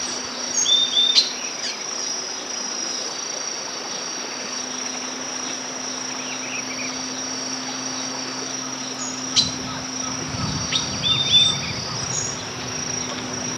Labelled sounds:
Finsch's Euphonia (Euphonia finschi)
- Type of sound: call
- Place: Gran Sabana southern side, Bolivar, Venezuela
- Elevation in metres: 800
- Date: 2002-07-30 07:00
- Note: ID certainty 90%. (Archiv. tape 156 side A track 9 seq. A)